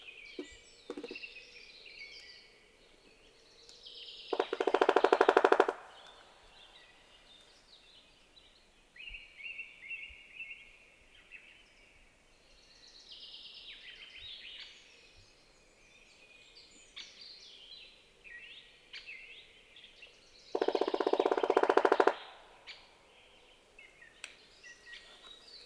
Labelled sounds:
Eurasian Three-toed Woodpecker (Picoides tridactylus)
- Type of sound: drumming